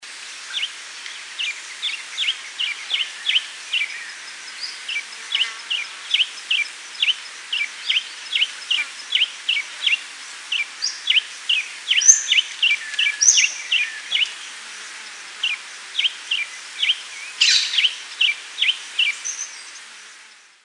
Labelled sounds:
White-lined Tanager (Tachyphonus rufus)
- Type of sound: song
- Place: Cavernas do Peruaçu National Park, Brazil
- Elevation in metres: 750
- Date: 1999-12-21 10:54